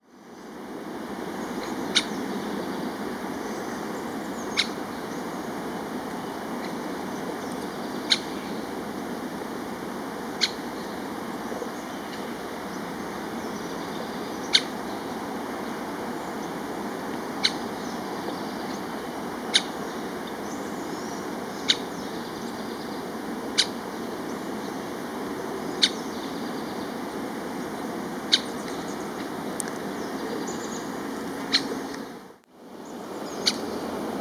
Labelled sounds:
California Thrasher (Toxostoma redivivum)
- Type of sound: call
- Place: Manresa Uplands State Beach, Watsonville, Santa Cruz County, California, United States
- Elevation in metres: 30
- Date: 2017-09-05 08:19